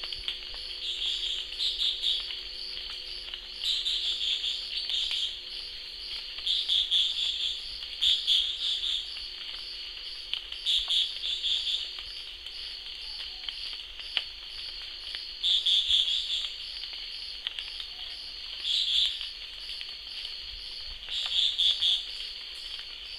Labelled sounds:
Round-tailed Manakin (Ceratopipra chloromeros)